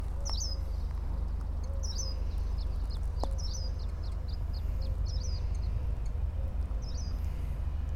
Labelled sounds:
Berthelot's Pipit (Anthus berthelotii)
- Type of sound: flight call
- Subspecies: berthelotii
- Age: adult
- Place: Los Cristianos, Santa Cruz de Tenerife, Canary Islands, Spain
- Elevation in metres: 0
- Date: 2022-03-01 08:30